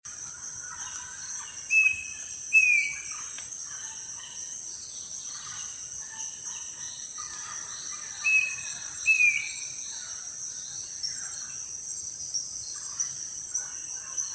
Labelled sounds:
Chestnut-backed Antbird (Poliocrania exsul)
- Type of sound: song
- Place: Pipeline Road, Soberania National Park, Panama
- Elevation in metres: 70
- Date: 2020-07-09 07:58